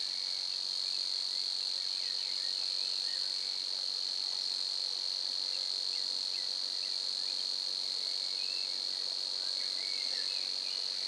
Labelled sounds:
Savi's Warbler (Locustella luscinioides)